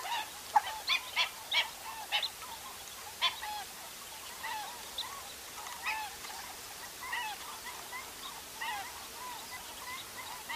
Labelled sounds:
Black-winged Stilt (Himantopus himantopus)
- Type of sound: call